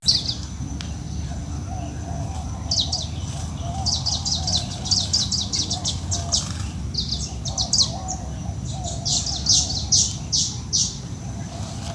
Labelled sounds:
Red-headed Myzomela (Myzomela erythrocephala)
- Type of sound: call
- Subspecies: erythrocephala
- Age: adult
- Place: Charles Darwin University, Darwin Municipality, Northern Territory, Australia
- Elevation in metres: 10
- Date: 2021-04-17 18:19
- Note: vocalisations of two birds in altercation